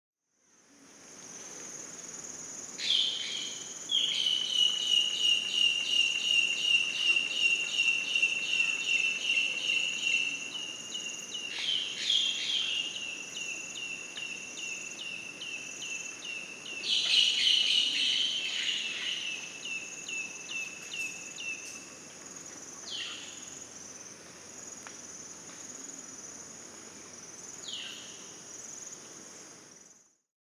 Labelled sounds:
Red-cheeked Parrot (Geoffroyus geoffroyi)
- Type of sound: call
- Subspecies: geoffroyi
- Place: near Marandan Weser, Batanta, Indonesia
- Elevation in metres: 30
- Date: 2019-08-26 08:30